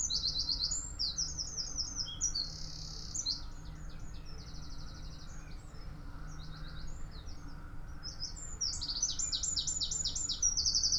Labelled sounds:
Eurasian Wren (Troglodytes troglodytes)
- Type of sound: song